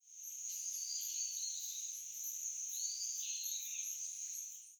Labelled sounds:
Brown-capped Tyrannulet (Ornithion brunneicapillus)
- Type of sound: song
- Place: Reserva Río Claro, Colombia
- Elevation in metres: 320
- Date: 2018-09-08 08:15
- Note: Amplified, applied high-pass filter and cleaned for background noises